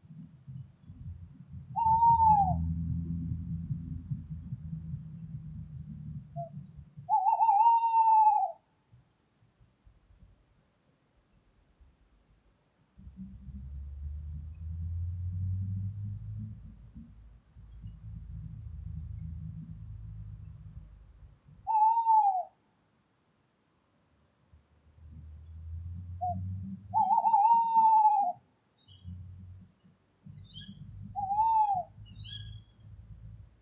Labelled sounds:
Tawny Owl (Strix aluco)